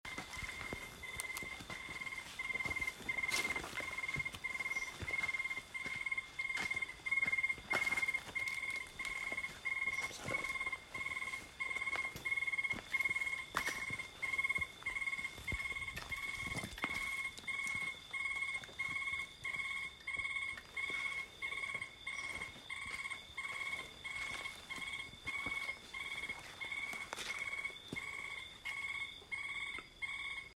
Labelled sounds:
Tatama Tapaculo (Scytalopus alvarezlopezi)
- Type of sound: song
- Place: Pueblo Rico, Risaralda, Colombia
- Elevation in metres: 1700
- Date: 2022-12-19 10:30
- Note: Bird calling incessantly from dense hillslope vegetation for over 5 minutes